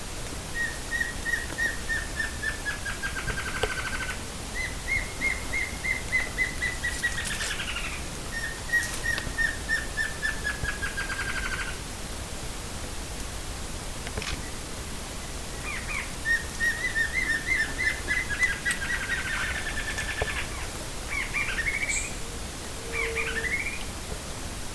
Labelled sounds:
Plain Antvireo (Dysithamnus mentalis)
- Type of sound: call, song
- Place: Parque Estadual da Serra Furada, Orleans, Santa Catarina, Brazil
- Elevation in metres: 420
- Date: 2015-06-05 07:30